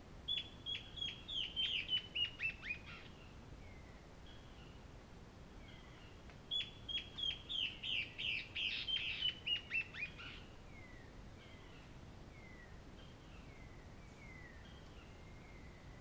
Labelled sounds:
Peruvian Warbling Antbird (Hypocnemis peruviana)
- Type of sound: song